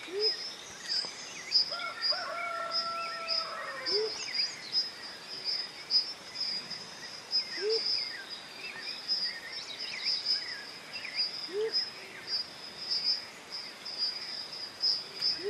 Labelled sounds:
Whooping Motmot (Momotus subrufescens)
- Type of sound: song